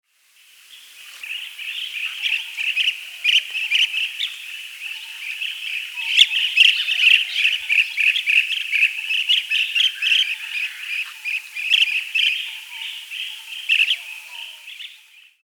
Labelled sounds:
Blue-tailed Bee-eater (Merops philippinus)
- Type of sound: call
- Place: Tmat Boey, Preah Vihear Province, Cambodia
- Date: 2005-02-26